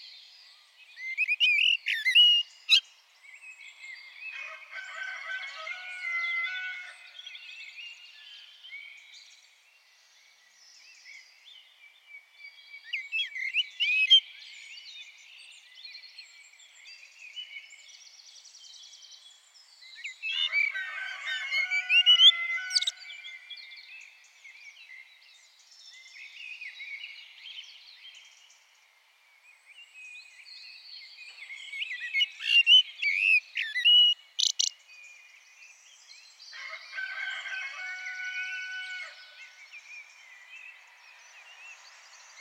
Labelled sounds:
Common Blackbird (Turdus merula)
- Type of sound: song